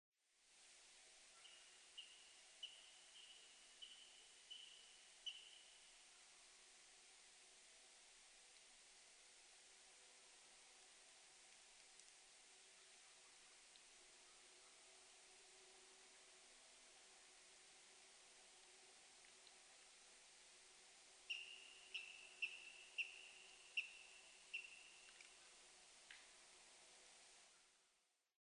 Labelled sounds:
Water Rail (Rallus aquaticus)
- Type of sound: nocturnal flight call
- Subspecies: aquaticus
- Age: adult
- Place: Leoncin, Poland
- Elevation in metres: 70
- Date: 2020-03-18 02:00